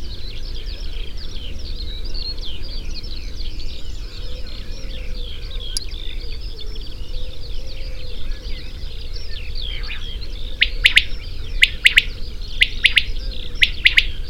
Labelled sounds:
Common Quail (Coturnix coturnix)
- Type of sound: call